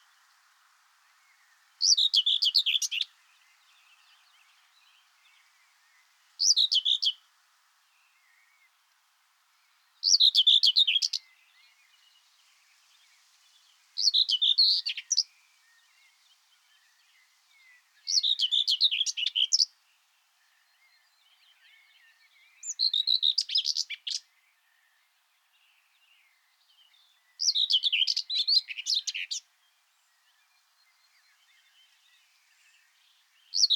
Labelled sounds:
Common Whitethroat (Curruca communis)
- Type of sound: song
- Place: Dala Airport, Borlänge, Sweden
- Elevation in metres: 150
- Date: 2014-05-29 04:37
- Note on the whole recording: Song from a shrubbery between the road and a field. Changed place a few times while singing in the air. Traffic noise has been filtered